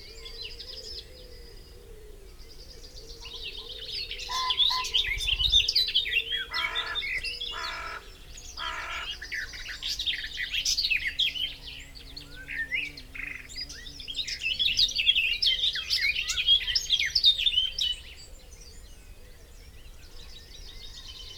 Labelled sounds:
Garden Warbler (Sylvia borin)
- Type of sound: song